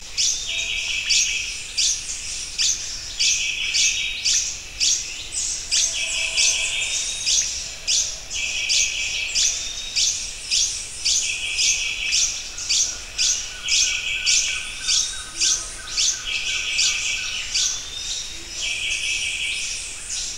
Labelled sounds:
Long-billed Hermit (Phaethornis longirostris)
- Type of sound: ID certainty 100%. (Archiv. tape 162 side B track 42 seq. A)